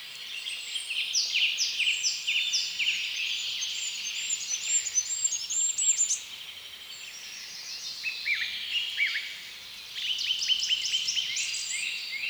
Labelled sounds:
Goldcrest (Regulus regulus)
- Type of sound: song